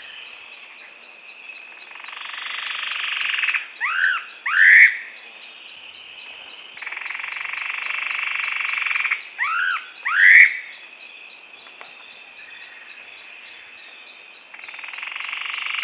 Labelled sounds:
Cryptic Treehunter (Cichlocolaptes mazarbarnetti)
- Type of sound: dawn song